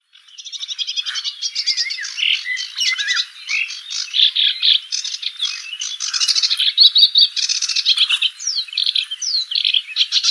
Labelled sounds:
Sedge Warbler (Acrocephalus schoenobaenus)
- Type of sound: song
- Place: Eriskircher Ried FN, Bodenseekreis, Friedrichshafen, Baden-Württemberg, Germany
- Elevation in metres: 400
- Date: 2017-04-23 10:30